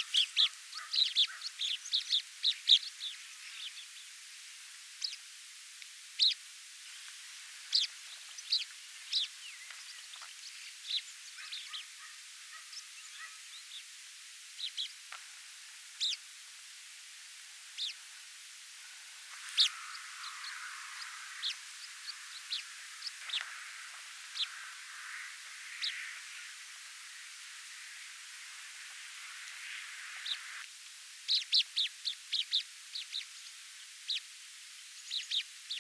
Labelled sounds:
Richard's Pipit (Anthus richardi)